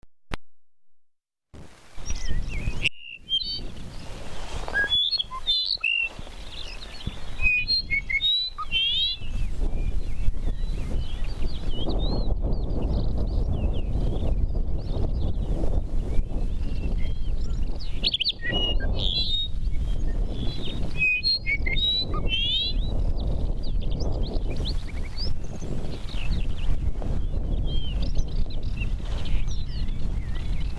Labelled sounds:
Dupont's Lark (Chersophilus duponti)
- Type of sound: song
- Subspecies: duponti
- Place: Vallanca, Spain
- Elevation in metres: 1078
- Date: 2011-05-01 05:47